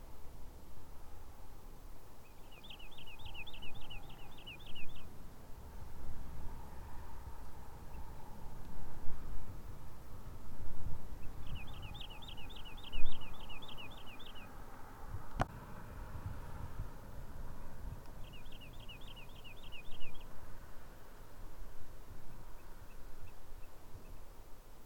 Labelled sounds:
Wood Sandpiper (Tringa glareola)
- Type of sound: song
- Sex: male
- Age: adult
- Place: Great Britain, Highland Council, Scotland, United Kingdom
- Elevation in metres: 300
- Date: 2021-05-22 09:00